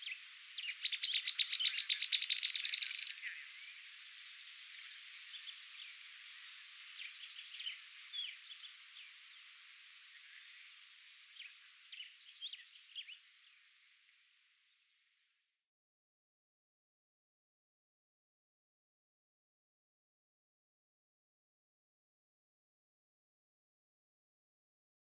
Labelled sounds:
Dusky-tailed Canastero (Pseudasthenes humicola)
- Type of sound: song